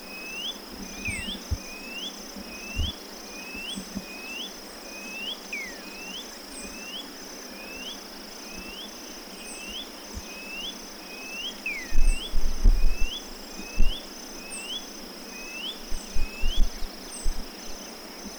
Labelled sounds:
White-bellied Seedeater (Sporophila leucoptera)
- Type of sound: song